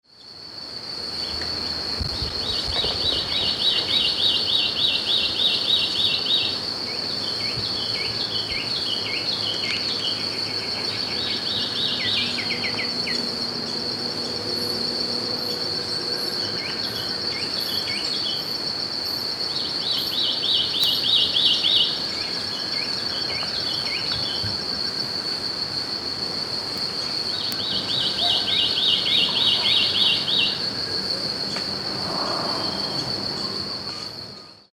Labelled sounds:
Olivaceous Greenlet (Hylophilus olivaceus)
- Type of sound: song
- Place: Napo: km 35 Narupa-Loreto road, Ecuador
- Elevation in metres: 1080
- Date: 1996-08-26